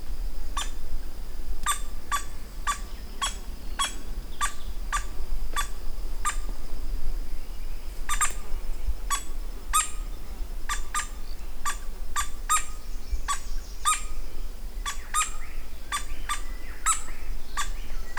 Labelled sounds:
Guayaquil Woodpecker (Campephilus gayaquilensis)
- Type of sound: alarm call
- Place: Distrito Metropolitano de Quito, Pichincha, Parroquia Nanegalito, Nueva Granada, Hacienda Los Yumbos, Ecuador
- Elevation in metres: 1600
- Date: 2023-09-23 08:32